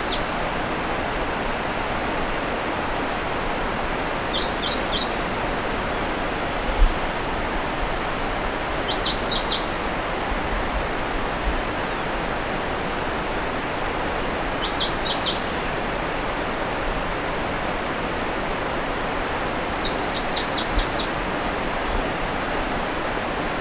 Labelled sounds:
Green-crowned Warbler (Phylloscopus burkii)
- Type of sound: song